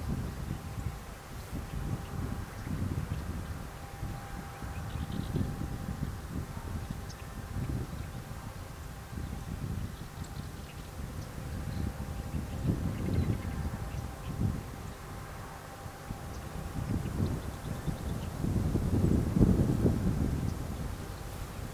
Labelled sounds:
Chinese Grey Shrike (Lanius sphenocercus)
- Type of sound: call